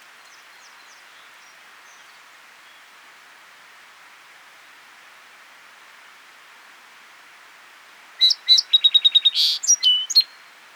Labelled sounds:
Song Sparrow (Melospiza melodia)
- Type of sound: song